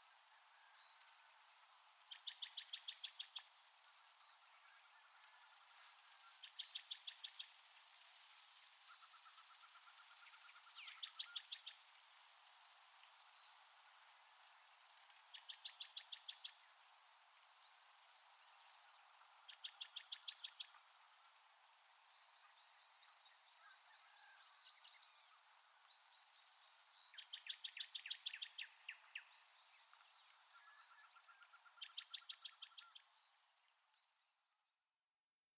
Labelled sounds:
Tumbes Sparrow (Rhynchospiza stolzmanni)
- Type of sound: song